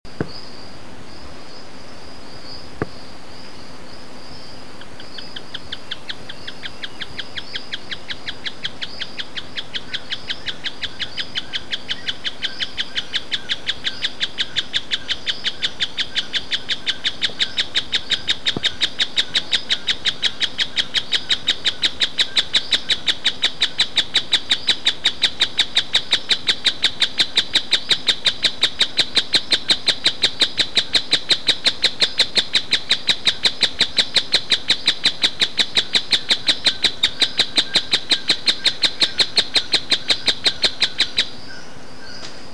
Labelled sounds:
Mouse-colored Tapaculo (Scytalopus speluncae)
- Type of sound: song
- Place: Intervales State Park. Carmo road, Brazil